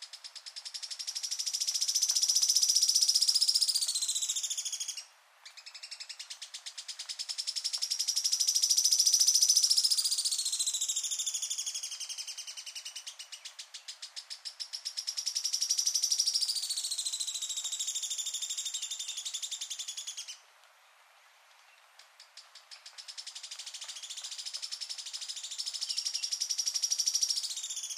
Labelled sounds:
Sharp-tailed Streamcreeper (Lochmias nematura)
- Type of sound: song